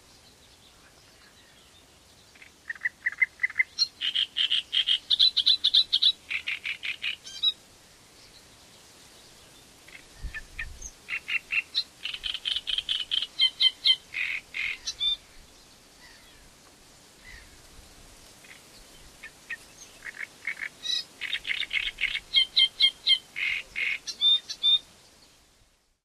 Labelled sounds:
Great Reed Warbler (Acrocephalus arundinaceus)
- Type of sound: song